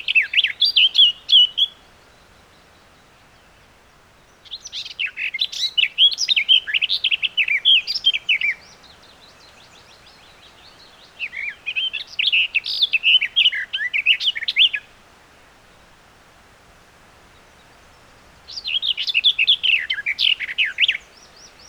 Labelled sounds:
Garden Warbler (Sylvia borin)